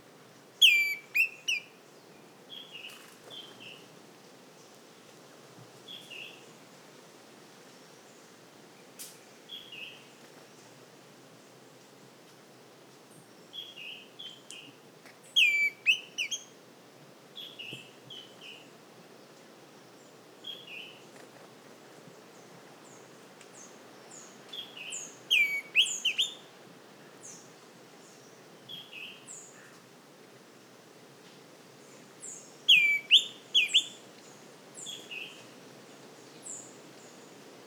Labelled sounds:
Greenish Schiffornis (Schiffornis virescens)
- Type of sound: song
- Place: Mata de Dr. Mauro, Brazil
- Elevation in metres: 950
- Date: 2023-08-30 13:09